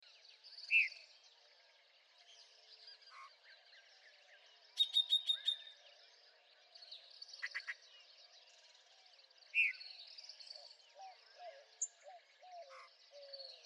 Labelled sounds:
Yellow-breasted Chat (Icteria virens)
- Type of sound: song
- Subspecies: auricollis
- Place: Los Hornos, Cajeme, Sonora, Mexico
- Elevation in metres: 50
- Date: 2019-04-30 05:18